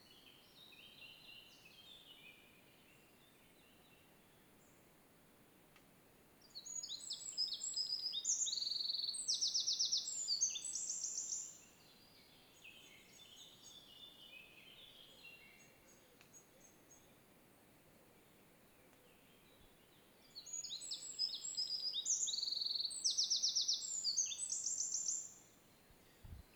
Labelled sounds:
Eurasian Wren (Troglodytes troglodytes)
- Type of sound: song